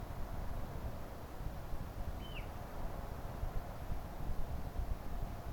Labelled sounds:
Eurasian Oystercatcher (Haematopus ostralegus)
- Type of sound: nocturnal flight call
- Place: Clevedon, North Somerset, England, United Kingdom
- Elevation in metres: 10
- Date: 2020-06-22 02:11